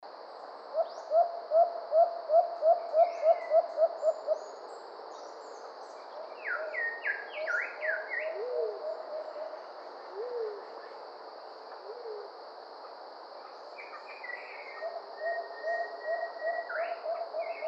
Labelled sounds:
White-eared Brown Dove (Phapitreron leucotis)
- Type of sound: song
- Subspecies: nigrorum
- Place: Nug-As Forest, Alcoy, Cebu, Central Visayas, Philippines
- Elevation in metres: 750
- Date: 2020-03-04 07:00